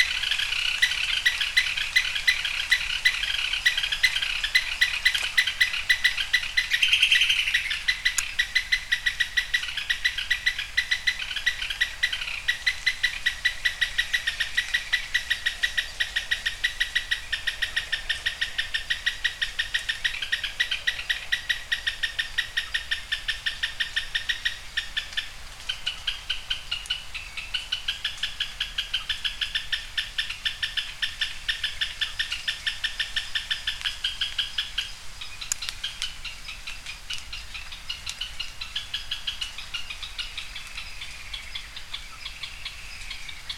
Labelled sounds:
Great Xenops (Megaxenops parnaguae)
- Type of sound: song